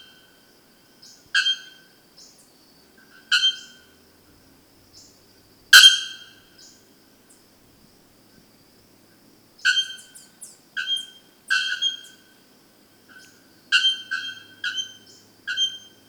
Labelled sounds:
Bare-throated Bellbird (Procnias nudicollis)